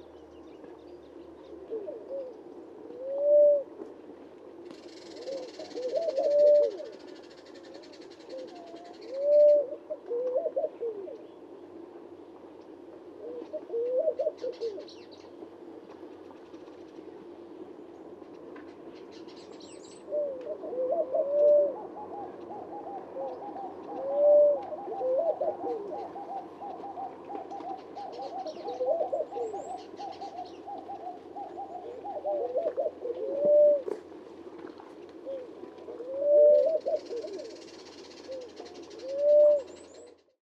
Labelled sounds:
Namaqua Dove (Oena capensis)
- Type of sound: song